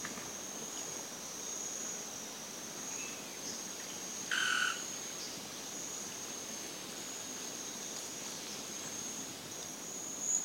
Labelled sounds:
Northern Bentbill (Oncostoma cinereigulare)
- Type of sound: call
- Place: The Lodge at Pico Bonito, El Pino, Atlantida, Honduras
- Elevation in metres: 120
- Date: 2016-12-11 10:30
- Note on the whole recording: Time between one interval in the recording was shortened